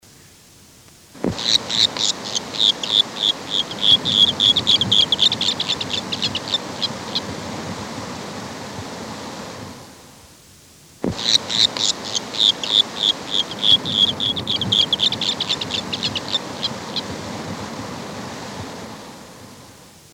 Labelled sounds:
White-bellied Cinclodes (Cinclodes palliatus)
- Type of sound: call, calls by a group of 4
- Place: Pasco: Pampa Pucacocha, Peru
- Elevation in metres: 4500
- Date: 1983-11-12
- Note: Cut repeated once